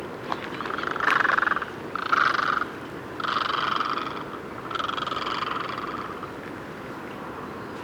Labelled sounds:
Great Egret (Ardea alba)
- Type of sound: flight call
- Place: Budai Township, Taiwan
- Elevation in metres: 0
- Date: 2020-11-04 10:30